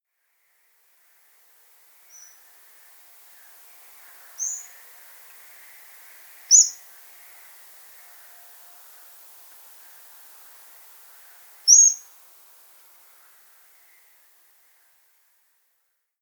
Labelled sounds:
Eurasian Coot (Fulica atra)
- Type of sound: call, nocturnal flight call
- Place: Arnhem, Arnhem, Gelderland, Netherlands
- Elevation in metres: 10
- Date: 2019-05-28 03:34
- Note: High wistle